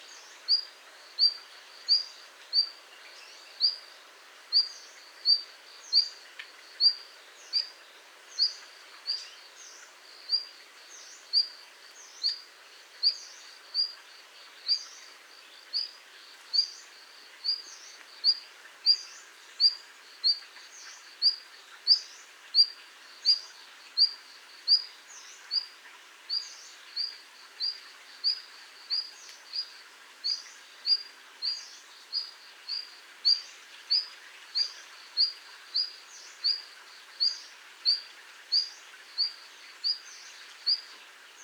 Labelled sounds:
Red-flanked Bluetail (Tarsiger cyanurus)
- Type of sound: call
- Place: Pak Sha O, Sai Kung District, New Territories, Hong Kong, China
- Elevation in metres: 70
- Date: 2021-12-16 10:30